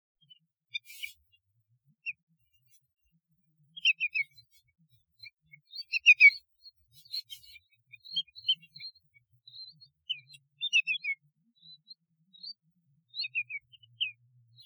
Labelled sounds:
Greater Yellowlegs (Tringa melanoleuca)
- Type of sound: call
- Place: Wilcox lake area, AZ, United States
- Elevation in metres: 1300
- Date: 2015-09-08 15:00
- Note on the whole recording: In particular I was looking to identify the bird that makes the three note call. There are other birds also in the recording, and I would welcome learning their identity. I observed Greater Yellowlegs in the area. The bird that is making the call is some distance away, and I couldn't pick it out from the many other birds around it. The day was somewhat cloudy with a comfortable temperature. Although there are plants where birds can hide, most were swimming or wading in the water